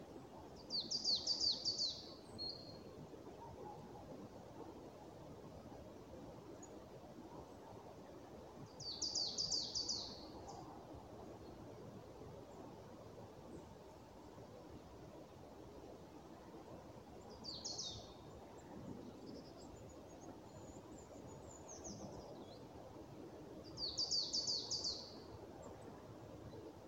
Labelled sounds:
Marsh Tit (Poecile palustris)
- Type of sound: song
- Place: Darda, Općina Darda, Osijek-Baranja County, Croatia
- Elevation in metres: 90
- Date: 2022-02-10 08:30